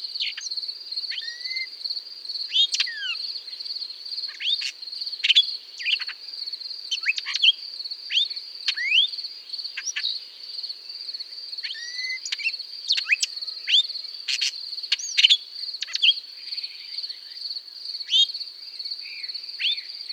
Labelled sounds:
Hooded Oriole (Icterus cucullatus)